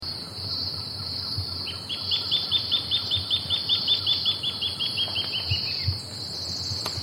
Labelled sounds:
Olivaceous Woodcreeper (Sittasomus griseicapillus)
- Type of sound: song
- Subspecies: griseicapillus
- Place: Cañon Verde, Chuquisaca, Bolivia
- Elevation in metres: 1150
- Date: 1992-03-15